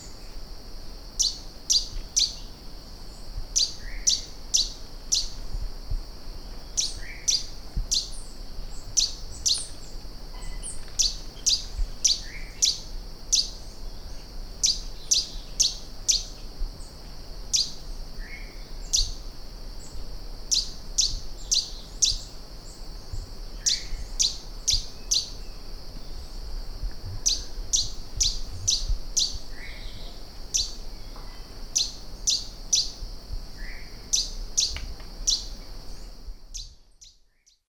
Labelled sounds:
Brown Violetear (Colibri delphinae)
- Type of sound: song